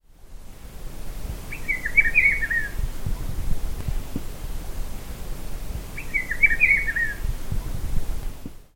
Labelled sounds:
Black-billed Peppershrike (Cyclarhis nigrirostris)
- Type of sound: song
- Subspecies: nigrirostris
- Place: Unknown road, Santa Rosa de Cabal, Risaralda, Colombia
- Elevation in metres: 2100
- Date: 2018-09-06 10:30